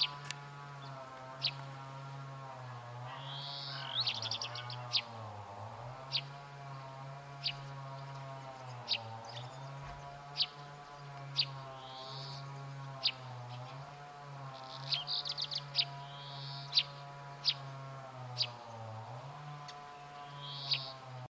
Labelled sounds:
Black Redstart (Phoenicurus ochruros)
- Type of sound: song